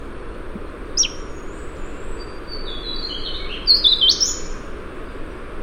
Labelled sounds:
Javan Tesia (Tesia superciliaris)
- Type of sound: song
- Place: Gede Pangrango National Park, West Java Province, Java, Indonesia
- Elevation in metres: 1700
- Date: 2019-07-04 08:00